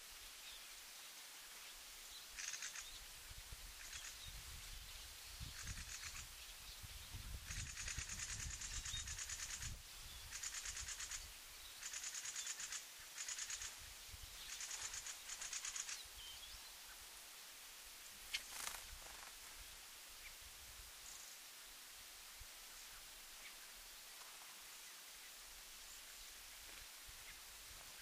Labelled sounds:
Mistle Thrush (Turdus viscivorus)